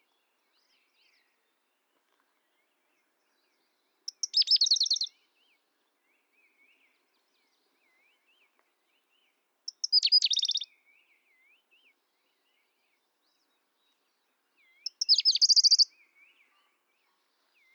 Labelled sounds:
Yellow-streaked Warbler (Phylloscopus armandii)
- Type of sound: song